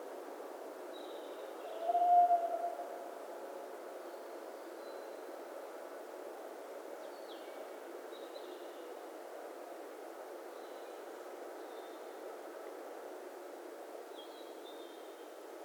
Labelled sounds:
Tawny Owl (Strix aluco)
- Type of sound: song